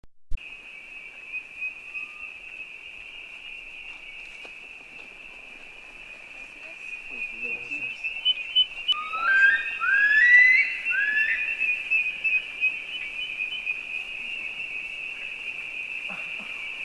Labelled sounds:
Band-tailed Guan (Penelope argyrotis)
- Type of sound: dawn song, song
- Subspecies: colombiana
- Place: San Lorenzo Ridge, Santa Marta Mts, Magdalena, Colombia
- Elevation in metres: 1600
- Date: 2022-03-13 05:00